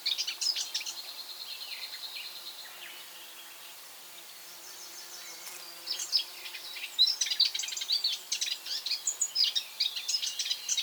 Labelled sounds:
Eastern Subalpine Warbler (Curruca cantillans)
- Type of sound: subsong